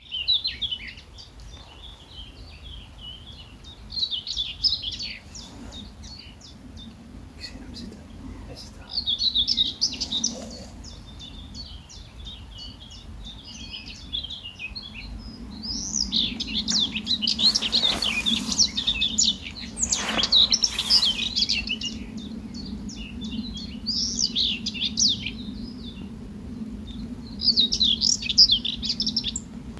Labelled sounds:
Common Whitethroat (Curruca communis)
- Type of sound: song
- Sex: male
- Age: adult
- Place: Hagenbroek, Lier, Flanders, Belgium
- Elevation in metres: 10
- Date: 2022-05-04